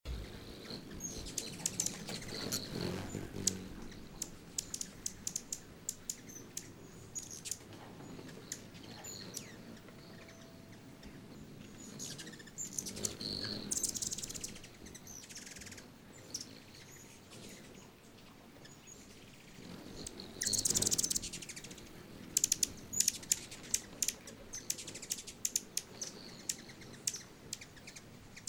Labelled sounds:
Anna's Hummingbird (Calypte anna)
- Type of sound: call
- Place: Portal, Arizona, United States
- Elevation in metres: 1400
- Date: 2012-09-04 12:57
- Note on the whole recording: a migrant or winterer at this location; 4th recording of this individual; immature male